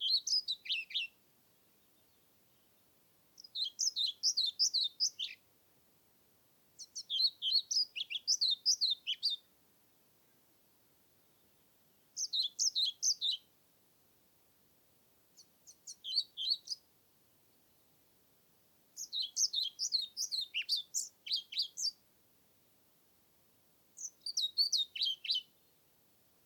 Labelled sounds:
European Pied Flycatcher (Ficedula hypoleuca)
- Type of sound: song